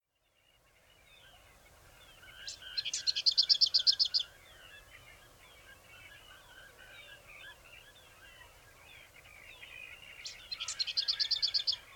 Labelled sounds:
Lesser Whitethroat (Curruca curruca)
- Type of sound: song
- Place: Lövöbådan, Västerbottens län, Sweden
- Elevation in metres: 0
- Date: 2019-05-19 21:00